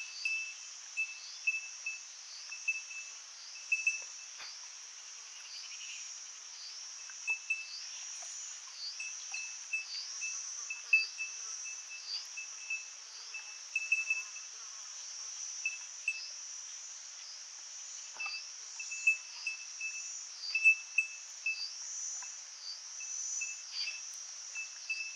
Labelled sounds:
Black-tailed Crake (Zapornia bicolor)
- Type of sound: song